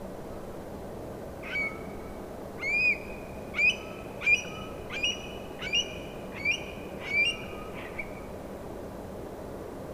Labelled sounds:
Eurasian Stone-curlew (Burhinus oedicnemus)
- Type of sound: flight call, nocturnal flight call
- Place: Lattes, Hérault, Occitanie, France
- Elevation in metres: 10
- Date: 2020-04-04 03:00